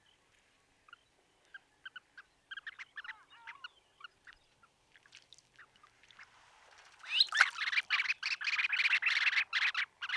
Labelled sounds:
Red Phalarope (Phalaropus fulicarius)
- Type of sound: call